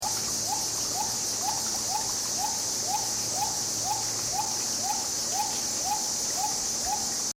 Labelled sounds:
Little Cuckoo-Dove (Macropygia ruficeps)
- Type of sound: song
- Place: Mount Kinabalu, Sabah, Borneo, Malaysia